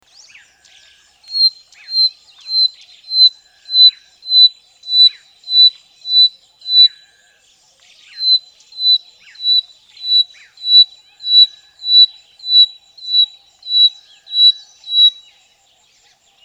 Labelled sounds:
Western Black-headed Batis (Batis erlangeri)
- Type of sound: song
- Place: Gambela, Dembidolo Road, Ethiopia
- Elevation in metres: 550
- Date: 2014-12-17 09:30
- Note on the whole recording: natural vocalization; song from a male bird perched mid-way up a tall tree in somewhat open and disturbed dry forest